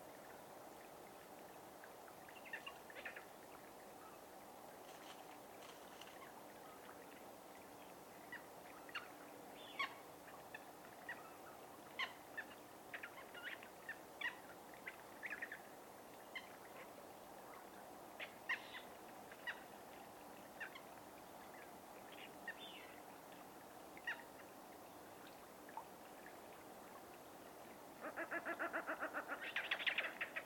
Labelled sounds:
Black-tailed Godwit (Limosa limosa)
- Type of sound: call